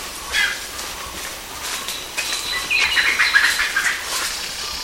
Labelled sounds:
Red Junglefowl (Gallus gallus)
- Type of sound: alarm call, call
- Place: Nam Kading, Laos
- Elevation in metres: 500
- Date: 2015-02-03 15:30
- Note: spooked off the trail in front of us